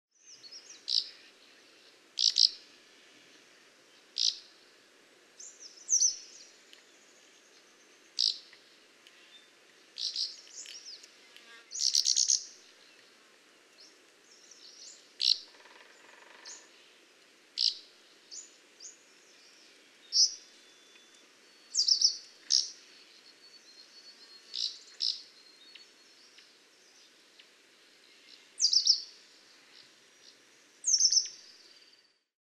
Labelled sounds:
Rufous-vented Yuhina (Yuhina occipitalis)
- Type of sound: call
- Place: Upper Mandala road, Arrunachal Pradesh, India
- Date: 2018-04-05 09:00